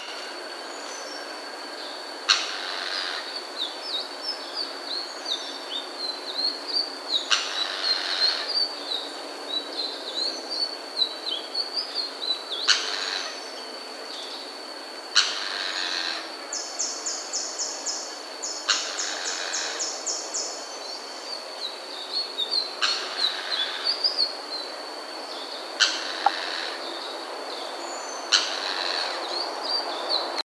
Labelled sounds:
Whitehead's Broadbill (Calyptomena whiteheadi)
- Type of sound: call